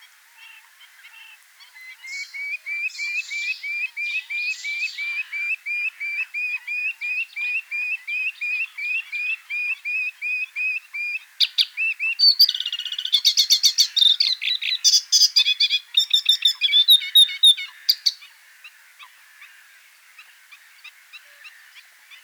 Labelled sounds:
Moustached Warbler (Acrocephalus melanopogon)
- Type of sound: song
- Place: Vauvert, Gard, Languedoc-Roussillon, France
- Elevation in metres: 0
- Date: 2017-03-21 08:00